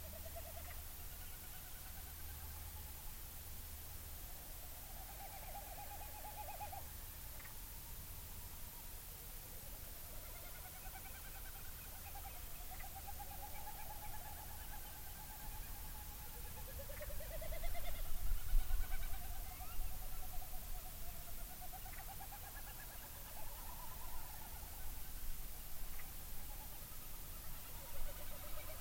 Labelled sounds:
Wilson's Snipe (Gallinago delicata)